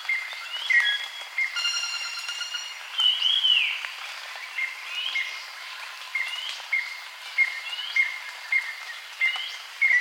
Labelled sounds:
Greater Flameback (Chrysocolaptes guttacristatus)
- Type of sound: song